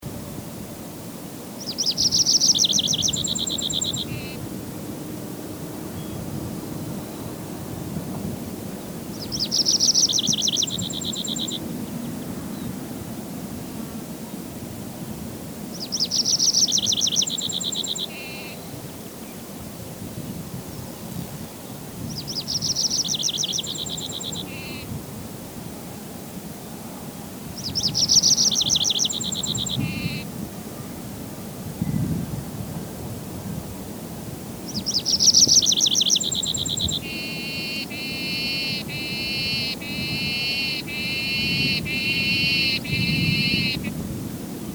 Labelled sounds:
Ochre-breasted Pipit (Anthus nattereri)
- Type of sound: song
- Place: Serra da Moeda, Itabirito, Minas Gerais, Brazil
- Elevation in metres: 1400
- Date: 2010-11-04 06:40